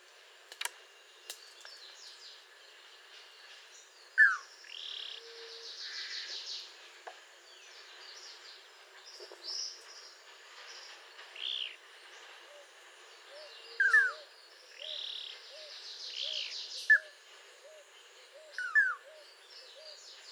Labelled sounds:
Lance-tailed Manakin (Chiroxiphia lanceolata)